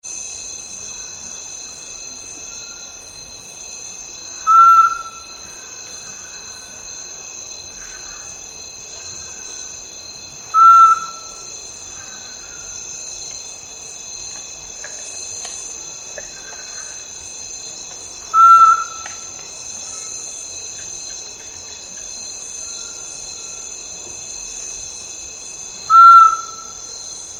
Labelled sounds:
Sulawesi Scops Owl (Otus manadensis)
- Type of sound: call, song
- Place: Dumoga Bone National Park, Sulawesi, Indonesia
- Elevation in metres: 1300
- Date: 1989-07-20 20:30